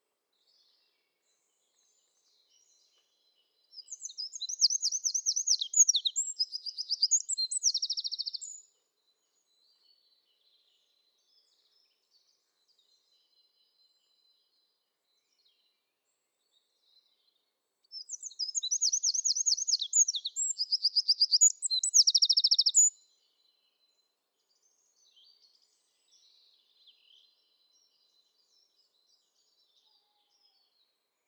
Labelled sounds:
Eurasian Wren (Troglodytes troglodytes)
- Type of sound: song